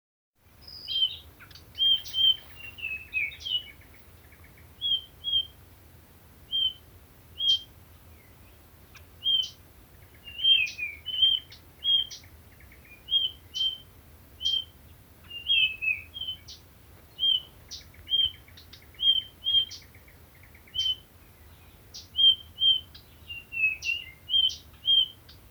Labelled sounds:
Iringa Akalat (Sheppardia lowei)
- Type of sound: duet
- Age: adult
- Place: Mipande, Kilolo, Iringa Region, Tanzania
- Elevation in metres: 2000
- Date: 2021-08-21 12:30